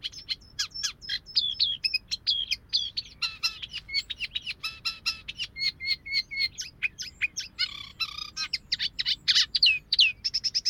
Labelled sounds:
Eurasian Reed Warbler (Acrocephalus scirpaceus)
- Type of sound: song